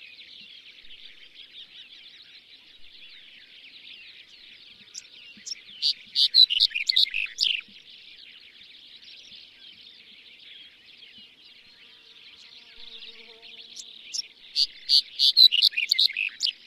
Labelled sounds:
Red-headed Bunting (Emberiza bruniceps)
- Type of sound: song